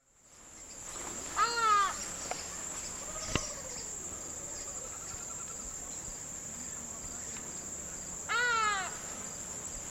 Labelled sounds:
Hadada Ibis (Bostrychia hagedash)
- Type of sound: call
- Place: Lamin Koto, Sami, Central River, Gambia
- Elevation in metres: 10
- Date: 2014-02-01 18:00